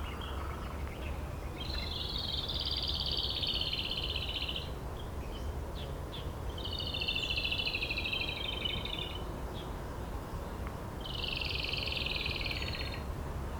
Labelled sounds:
Rufous-tailed Robin (Larvivora sibilans)
- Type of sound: song